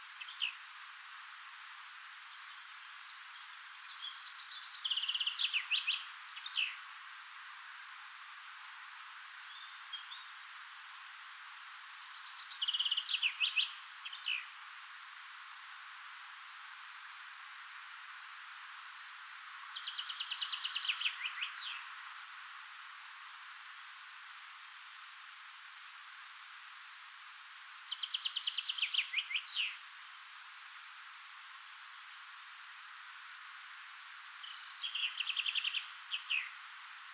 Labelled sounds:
Common Chaffinch (Fringilla coelebs)
- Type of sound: song